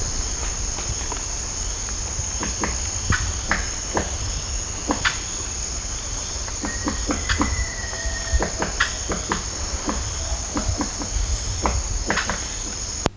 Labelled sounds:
Crested Oropendola (Psarocolius decumanus)
- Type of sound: call
- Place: Cocha Cashu Biological Station, Manu National Park, Peru
- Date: 2001-09-09
- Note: series of soft calls by single bird. Habitat: Evergreen lowland forest, Flood plain forest. Ref: CC6B668